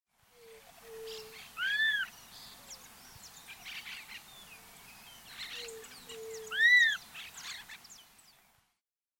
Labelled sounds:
Swainson's Flycatcher (Myiarchus swainsoni)
- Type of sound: call
- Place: Estancia El Potrero, Gualeguaychu, Entre Rios, Argentina